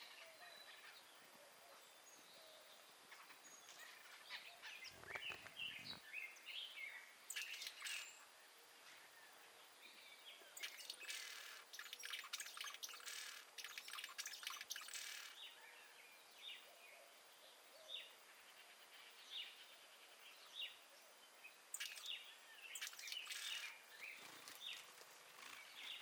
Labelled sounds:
Blue-throated Mountaingem (Lampornis clemenciae)
- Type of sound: song